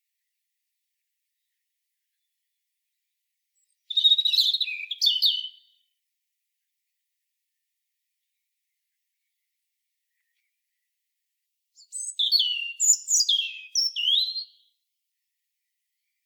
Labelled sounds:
European Robin (Erithacus rubecula)
- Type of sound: song